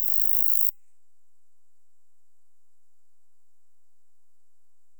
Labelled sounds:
Greek Predatory Bush-cricket (Saga hellenica)
- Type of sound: calling song
- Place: Epirus, S of Aggelon Katafigi, 2-3 km NW Aspraggeli 14.VII.2023 loc 2, Greece
- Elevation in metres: 950
- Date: 2023-07-21 19:21